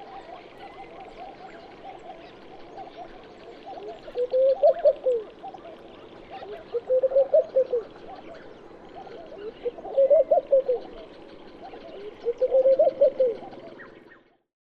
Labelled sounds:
Laughing Dove (Spilopelia senegalensis)
- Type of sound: song